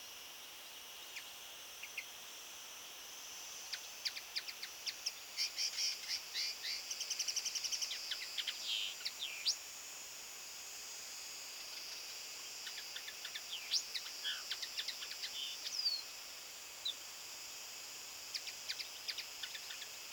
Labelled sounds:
Common Linnet (Linaria cannabina)
- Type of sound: song
- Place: Córdoba (near Santa Cruz), Córdoba, Andalucía, Spain
- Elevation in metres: 280
- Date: 2022-07-06